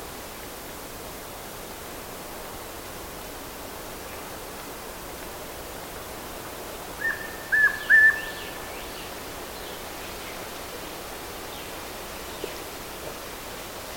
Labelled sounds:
Tawny Antpitta (Grallaria quitensis)